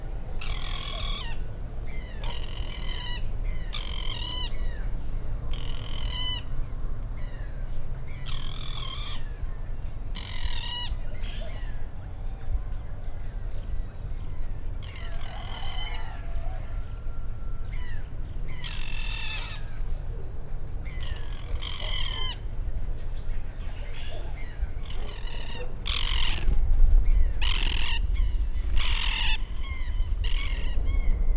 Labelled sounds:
Boat-billed Flycatcher (Megarynchus pitangua)
- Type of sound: call
- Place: Amatlan, Veracruz, Mexico
- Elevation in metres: 700
- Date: 2006-01-04 10:00